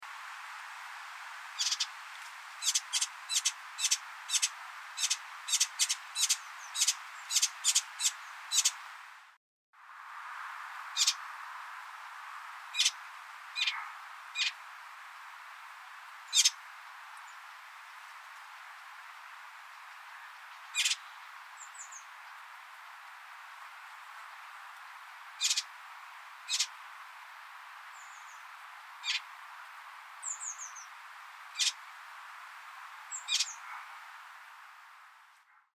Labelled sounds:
Common Whitethroat (Curruca communis)
- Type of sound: call
- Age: juvenile
- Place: Mława (near Mlawa), Mława County, Masovian Voivodeship, Poland
- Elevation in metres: 140
- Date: 2013-08-06 11:00
- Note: Habitat: garden. At least two juveniles inside the bush, outside the nest, fed by their parents. In first part of the record bird sees a man. Recorded at the distance 2,5-3m (Olympus LS-3)